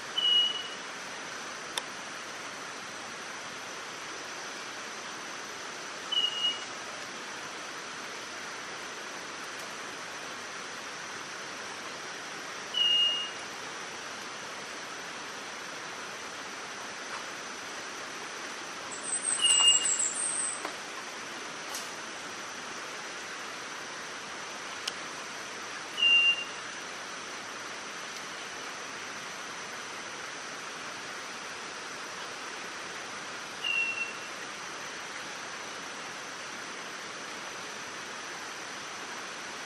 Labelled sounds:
Southern Nightingale-Wren (Microcerculus marginatus)
- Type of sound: song